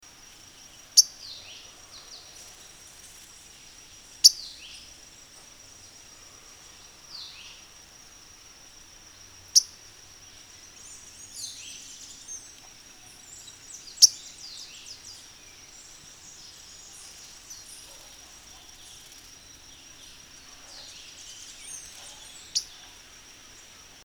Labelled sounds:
Magpie Tanager (Cissopis leverianus)
- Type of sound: call
- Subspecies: leverianus
- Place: Mirador de Lumbaqui, Sucumbios, Ecuador
- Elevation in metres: 800
- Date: 2011-07-25 09:00
- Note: natural vocalization; calls from one of a pair